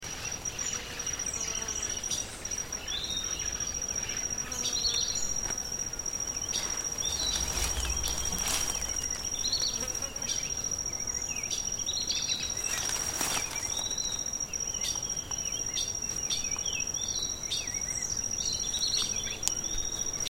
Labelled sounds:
Piratic Flycatcher (Legatus leucophaius)
- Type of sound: ? song
- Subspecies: leucophaius
- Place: Paragominas, PA, Brazil, Bacia
- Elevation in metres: 152
- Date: 2010-10-31 07:21